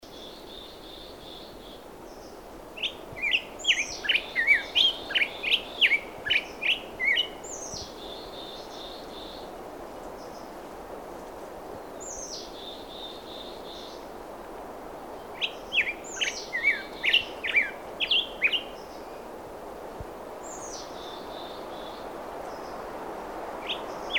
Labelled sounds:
Black-headed Grosbeak (Pheucticus melanocephalus)
- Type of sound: song
- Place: Los Manzanos, Sierra San Pedro Martir, Baja California, Mexico
- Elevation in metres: 1700
- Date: 2006-05-08